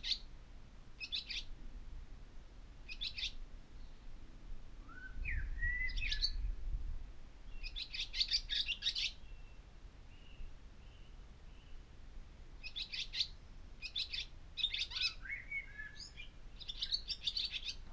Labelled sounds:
Barn Swallow (Hirundo rustica)